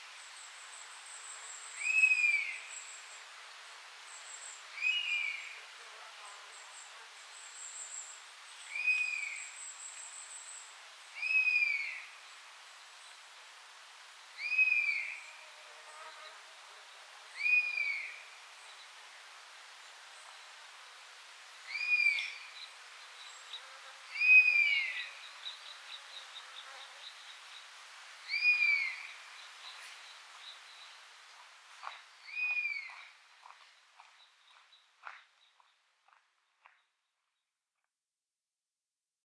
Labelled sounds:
European Honey Buzzard (Pernis apivorus)
- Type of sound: flight call